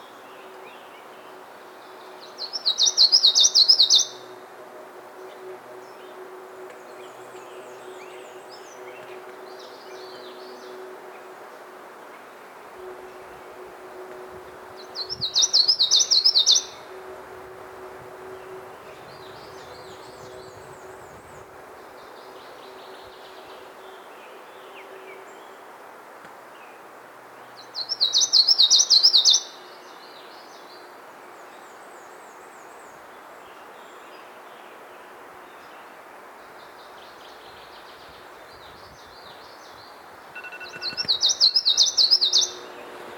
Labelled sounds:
Common Yellowthroat (Geothlypis trichas)
- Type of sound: song